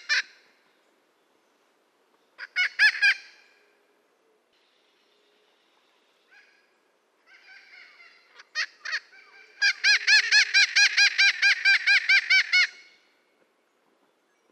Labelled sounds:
Thick-billed Parrot (Rhynchopsitta pachyrhyncha)
- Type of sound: call